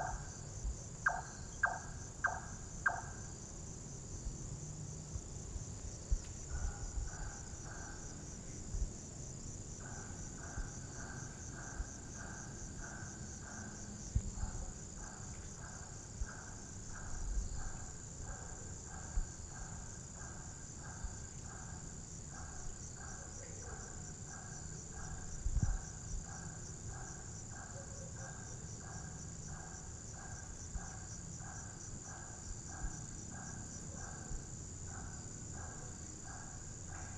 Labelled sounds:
Large-tailed Nightjar (Caprimulgus macrurus)
- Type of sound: call